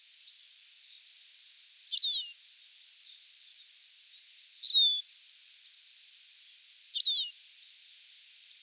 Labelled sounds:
Lesser Goldfinch (Spinus psaltria)
- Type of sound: call
- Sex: male
- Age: adult
- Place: Tláhuac, Mexico City, Mexico
- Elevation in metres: 2200
- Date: 2020-09-02 07:30